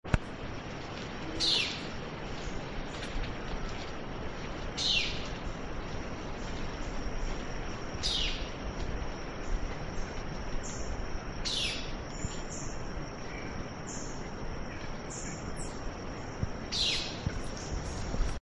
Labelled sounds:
Black-capped Foliage-gleaner (Philydor atricapillus)
- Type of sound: call
- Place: Brazil Duas Bocas, Cariacica, ES, Brazil
- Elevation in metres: 150
- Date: 2008-06-15 07:30